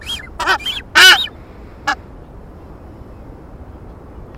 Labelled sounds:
Masked Booby (Sula dactylatra)
- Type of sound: call
- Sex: female, male
- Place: Tromelin Island, France
- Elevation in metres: 10
- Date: 2013-05-18 16:00